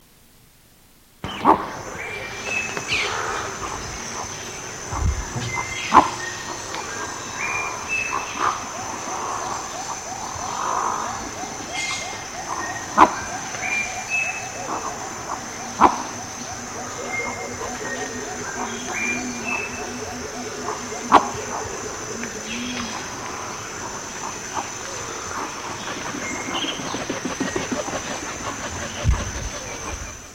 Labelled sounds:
Elegant Imperial Pigeon (Ducula concinna)
- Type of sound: call
- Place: Kai Besar, Indonesia
- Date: 1998-03-25